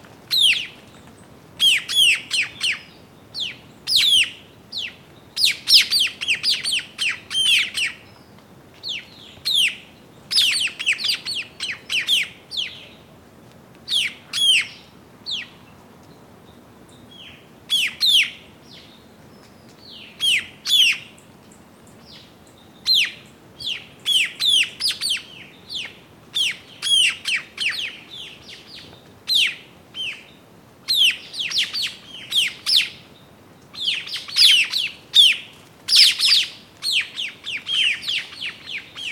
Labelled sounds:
White-capped Tanager (Sericossypha albocristata)
- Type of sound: call